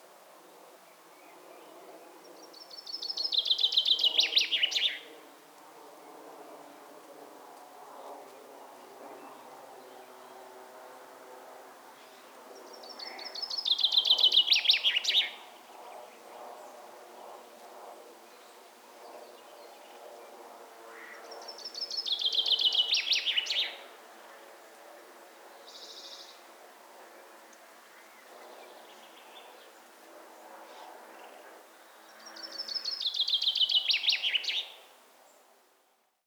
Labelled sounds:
Common Chaffinch (Fringilla coelebs)
- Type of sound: song